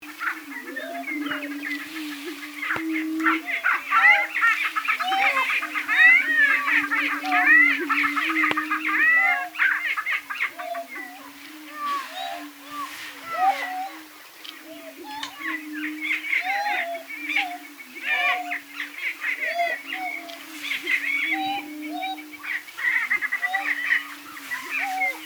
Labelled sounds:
Greater Prairie Chicken (Tympanuchus cupido)
- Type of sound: call, song
- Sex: male
- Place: Calamus Outfitters-Greater Prairie Chicken lek, Loup County, Nebraska, United States
- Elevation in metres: 700
- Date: 2019-04-20 06:30
- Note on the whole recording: About 13 males and 5 females on a lek. Closest male doing various clucking and cackling calls was about 30ft away and other birds performing other vox are anywhere from 50-150ft away